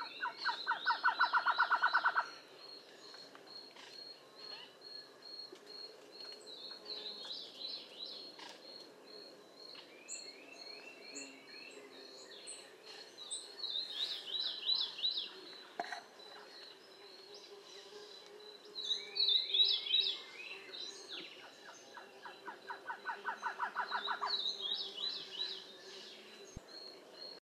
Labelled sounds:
Citreoline Trogon (Trogon citreolus)